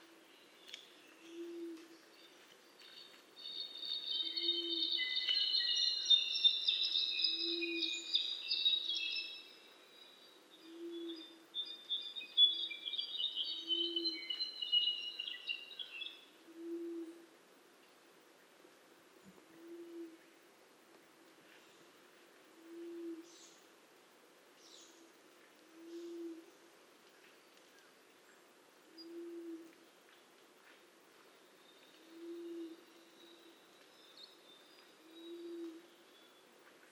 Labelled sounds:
White-faced Quail-Dove (Zentrygon albifacies)
- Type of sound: song